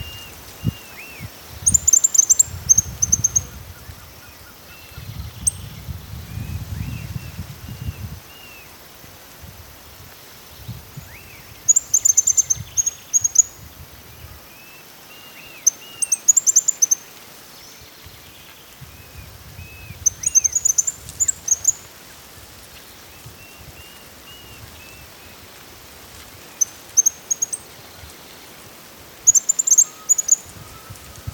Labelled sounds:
Cattle Tyrant (Machetornis rixosa)
- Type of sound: song
- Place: Estancia Garay Cué, San Alfredo, Concepción, Paraguay
- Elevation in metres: 160
- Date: 2014-09-16 08:30